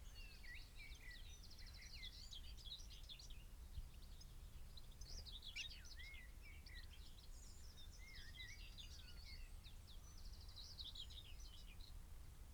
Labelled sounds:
Common Whitethroat (Curruca communis)
- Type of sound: song